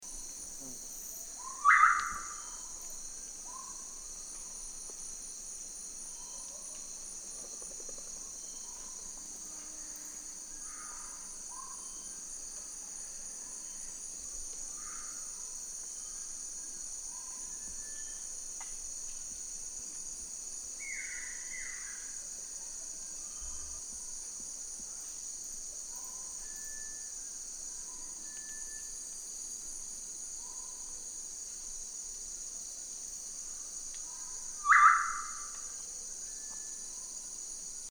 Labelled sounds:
Black-capped Tinamou (Crypturellus atrocapillus)
- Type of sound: song
- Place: Parque estadual Chandless, State of Acre, Brazil
- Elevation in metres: 180
- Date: 2019-05-09 17:30